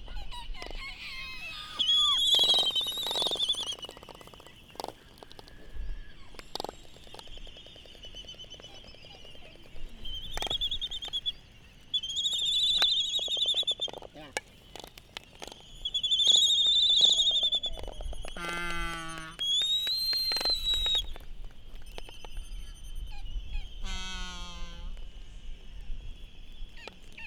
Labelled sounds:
Laysan Albatross (Phoebastria immutabilis)
- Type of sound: call